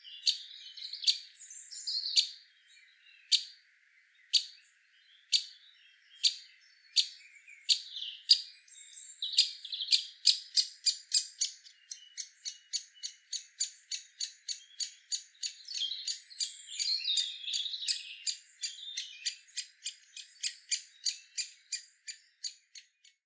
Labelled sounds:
Great Spotted Woodpecker (Dendrocopos major)
- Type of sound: song